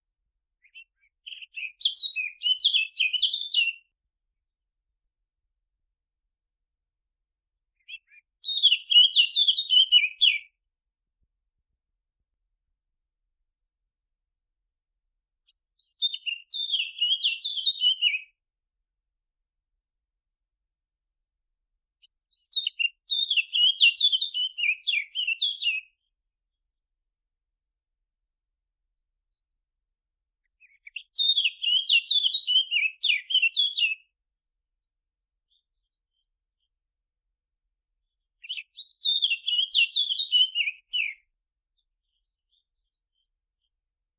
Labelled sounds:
Eurasian Blackcap (Sylvia atricapilla)
- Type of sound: song
- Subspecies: atricapilla
- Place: Castellina Marittima, Pisa, Tuscany, Italy
- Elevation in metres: 480
- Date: 2014-06-01 11:00
- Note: Bird located on a tree in the middle of the forest